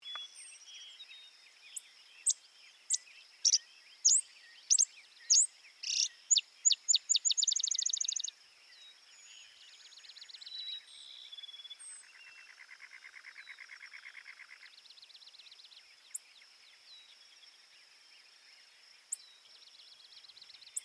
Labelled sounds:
Botteri's Sparrow (Peucaea botterii)
- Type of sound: song
- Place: Buenos Aires National Wildlife Refuge, Pima County, Arizona, United States
- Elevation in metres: 1100
- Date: 2019-07-30 05:30
- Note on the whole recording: About 15m away in Mesquite woodland